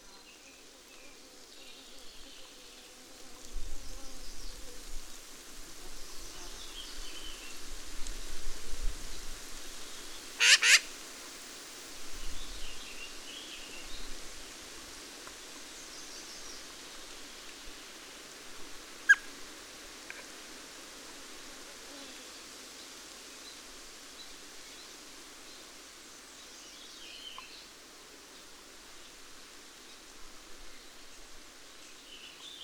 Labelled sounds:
Black-billed Magpie (Pica hudsonia)
- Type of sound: call